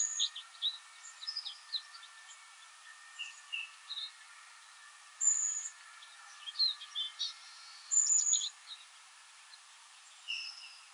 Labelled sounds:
Long-tailed Tit (Aegithalos caudatus)
- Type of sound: call